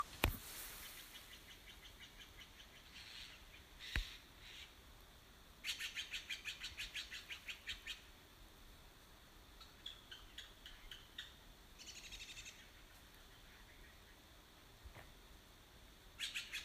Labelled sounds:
Steller's Jay (Cyanocitta stelleri)
- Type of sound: begging call, call
- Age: juvenile
- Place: Whitethorn, Mendocino County, California, United States
- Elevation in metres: 10
- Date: 2016-07-11 06:39
- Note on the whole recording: Family group with begging juvenile